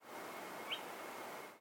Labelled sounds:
Spotted Crake (Porzana porzana)
- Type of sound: nocturnal flight call
- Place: Montpellier, Hérault, Languedoc-Roussillon, France
- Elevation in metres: 50
- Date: 2020-03-29 03:00
- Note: NFC - FIn and Fout